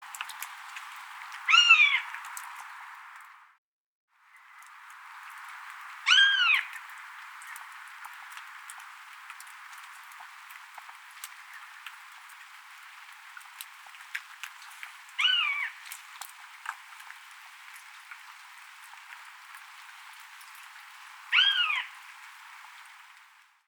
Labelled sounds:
Eurasian Jay (Garrulus glandarius)
- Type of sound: call, imitation
- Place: Mława (near Mlawa), Mława County, Masovian Voivodeship, Poland
- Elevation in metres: 150
- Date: 2013-08-21 08:00
- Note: In coniferous forest. Recording filtered, the rain